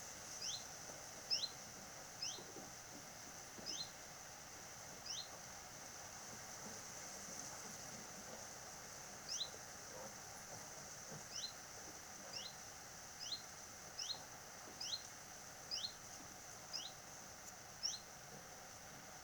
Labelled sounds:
Common Chiffchaff (Phylloscopus collybita)
- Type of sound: call